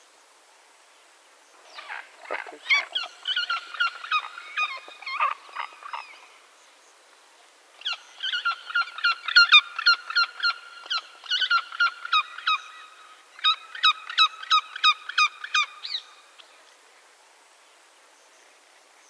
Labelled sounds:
Pallas's Fish Eagle (Haliaeetus leucoryphus)
- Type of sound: call, duet, song
- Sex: female, male
- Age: adult
- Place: Nagaon (near Bagori), Central Assam Division, Assam, India
- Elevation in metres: 100
- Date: 2024-02-12 11:00
- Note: calls of a pair interacting